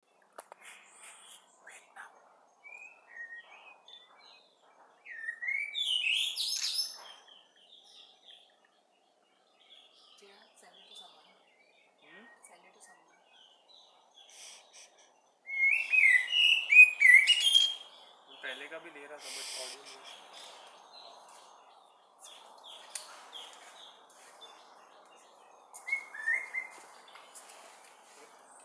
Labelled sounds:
Indian Blackbird (Turdus simillimus)
- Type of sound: song
- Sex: female
- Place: Nr Wilson's Point, Mahabaleshwar, Satara, Maharashtra, India
- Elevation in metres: 1400
- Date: 2019-06-08 10:30